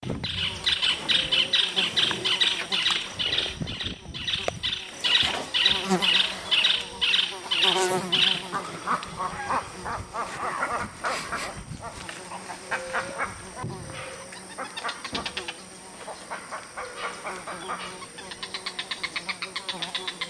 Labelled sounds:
White-bearded Flycatcher (Phelpsia inornata)
- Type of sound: song
- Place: Los Llanos, Apure, Venezuela
- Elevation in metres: 90
- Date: 2009-12-20 00:00